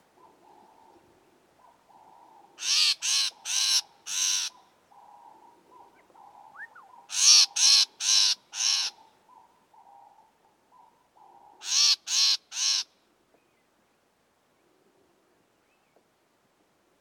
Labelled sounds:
Southern Tchagra (Tchagra tchagra)
- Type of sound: alarm call
- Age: adult
- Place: Makana Local Municipality, Western District, Eastern Cape, South Africa
- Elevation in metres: 700
- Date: 2021-04-03 09:00
- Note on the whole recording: Bird seen and heard making the alarm call from a bush in scrubland, probably to defend territory because of an intruder into its area